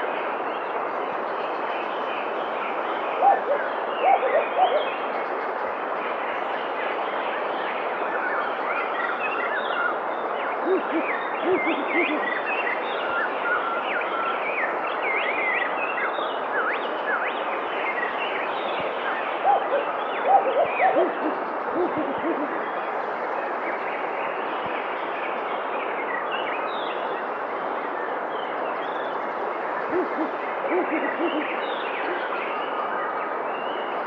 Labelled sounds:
African Wood Owl (Strix woodfordii)
- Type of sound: song